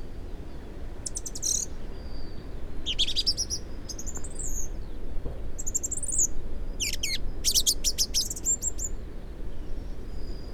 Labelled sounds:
Song Thrush (Turdus philomelos)
- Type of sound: song